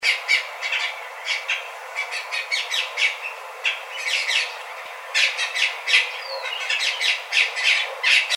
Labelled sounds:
Colombian Mountain Grackle (Macroagelaius subalaris)
- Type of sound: song
- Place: Soata (Reserva de Aves para Amazilia castaneiventris y Macroagelaius), Colombia
- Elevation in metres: 2100
- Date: 2010-11-17 08:00
- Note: Male team leader